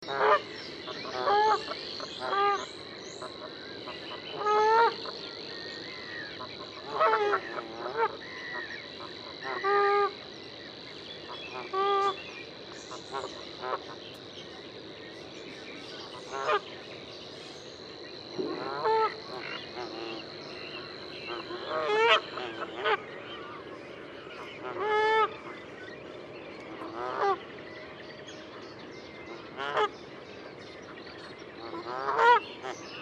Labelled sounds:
Canada Goose (Branta canadensis)
- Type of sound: call, song, calls
- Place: Wagbachniederung, Oberhausen-Rheinhausen, Karlsruhe, Baden-Wurttemberg, Germany
- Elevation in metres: 100
- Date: 2011-05-07 10:00